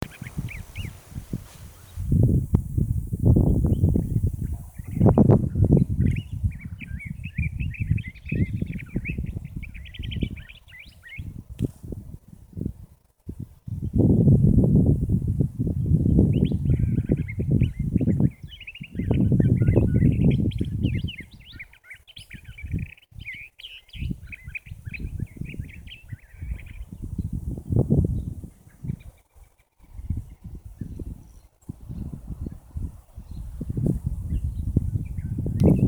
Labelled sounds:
Curve-billed Thrasher (Toxostoma curvirostre)
- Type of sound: song
- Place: New Mexico (near Santa Fe), Santa Fe County, New Mexico, United States
- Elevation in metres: 2000
- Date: 2017-02-09 13:07
- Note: This was one of my first attempts at recording, and my first upload to XC. I used the existing microphone in my LG Nexus 4 Google phone, and the recording was made with the RecForge II LIte app. Original .wav file was converted to mp3 by the RecForge app. I performed no other modifications. Habitat was open Chihuahuan desert scrub, interspersed with One-seed Juniper. The CBTHs were perched on top of Cholla cacti, singing territory song